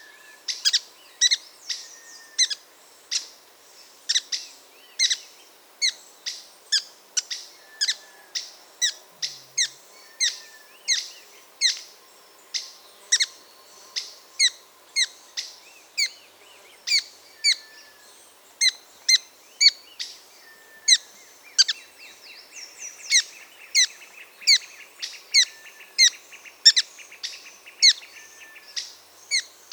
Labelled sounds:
Oustalet's Tyrannulet (Phylloscartes oustaleti)